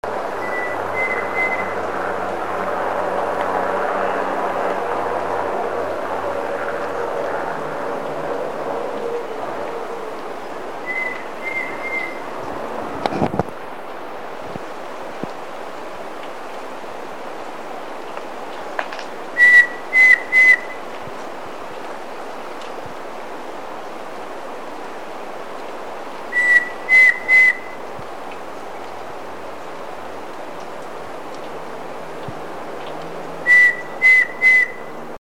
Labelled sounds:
White-bellied Antpitta (Grallaria hypoleuca)
- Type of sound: song
- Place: Mocoa-Pasto road, Putumayo, Colombia
- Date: 1997-10-13 00:00